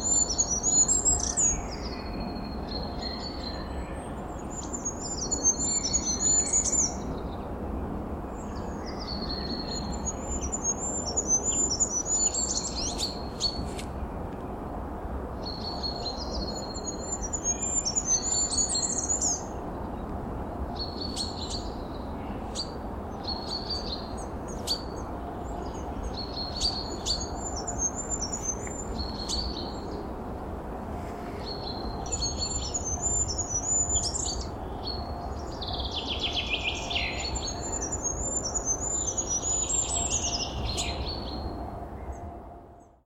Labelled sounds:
Goldcrest (Regulus regulus)
- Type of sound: song